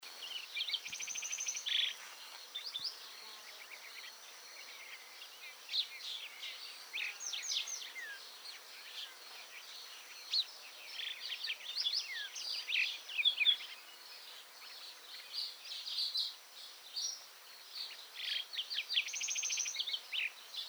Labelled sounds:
Lark Sparrow (Chondestes grammacus)
- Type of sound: song
- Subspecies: strigatus
- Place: Rodeo, Hidalgo County, New Mexico, United States
- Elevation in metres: 1200
- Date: 2012-07-14 07:07
- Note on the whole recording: full song by migrant(s); Individual No 2, 1st cut